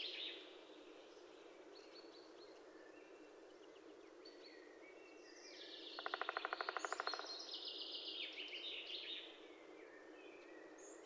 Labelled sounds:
Eurasian Three-toed Woodpecker (Picoides tridactylus)
- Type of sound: drumming